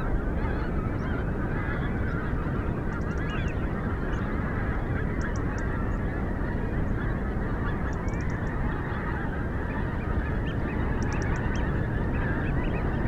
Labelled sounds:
Pink-footed Goose (Anser brachyrhynchus)